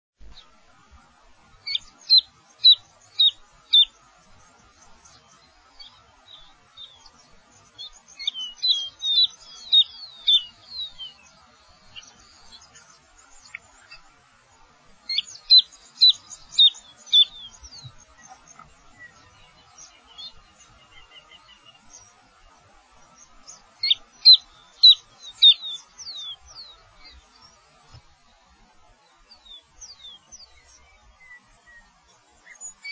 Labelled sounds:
Freckle-breasted Thornbird (Phacellodomus striaticollis)
- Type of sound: song
- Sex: female, male
- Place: Reserva El Potrero, Gualeguaychú Department, Entre Rios, Argentina
- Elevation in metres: 5
- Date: 2003-11-13 14:00
- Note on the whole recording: Songs of two birds (probably a pair) foraging in a natural grassland with shrubs. In background Sporophila ruficollis